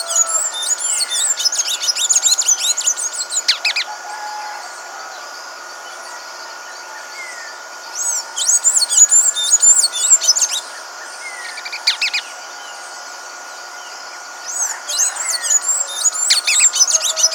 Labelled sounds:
Mouse-colored Tyrannulet (Phaeomyias murina)
- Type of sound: dawn song